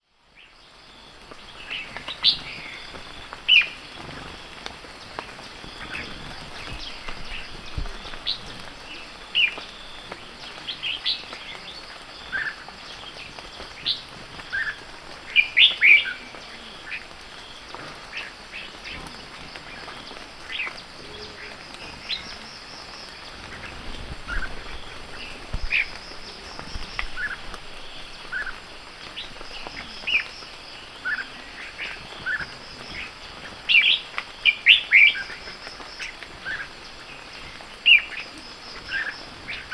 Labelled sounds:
Red-whiskered Bulbul (Pycnonotus jocosus)
- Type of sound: song
- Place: Thikhong Substation, Thung Yai Naresuan Wildlife Sanctuary, Thailand
- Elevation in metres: 800
- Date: 2017-04-15 18:40